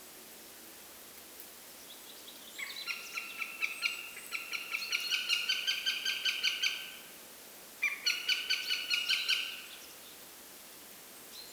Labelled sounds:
Northern Goshawk (Accipiter gentilis)
- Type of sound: song